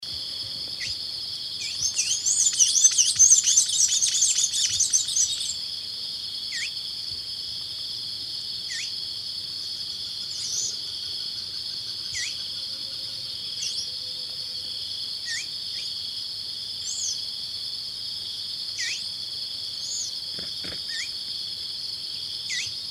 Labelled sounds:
Blue-grey Tanager (Thraupis episcopus)
- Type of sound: call, song
- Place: Zamora-Chinchipe: SE Zumba: turnoff to Chito on La Chonta - El Chorro road, Ecuador
- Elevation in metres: 1150
- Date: 2003-02-09